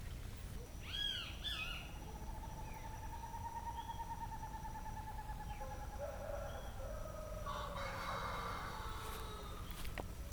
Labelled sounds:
Tropical Screech Owl (Megascops choliba)
- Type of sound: song
- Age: adult
- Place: Reserva do Setor Sítio de Recreio Caraíbas-Goiânia, Goiás, Brazil
- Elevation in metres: 750
- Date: 2023-11-01 5:10
- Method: in the hand